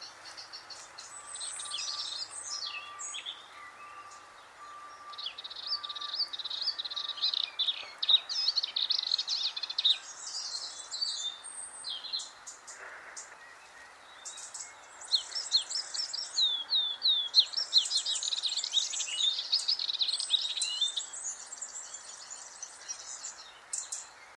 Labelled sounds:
Melodious Warbler (Hippolais polyglotta)